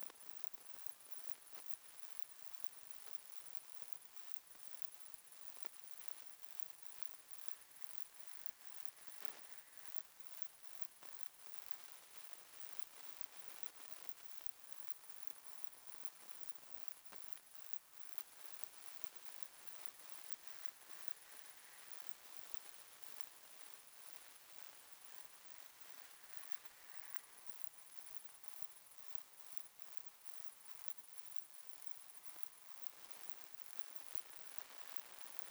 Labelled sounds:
Lost Bright Bush-cricket (Poecilimon amissus)
- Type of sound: calling song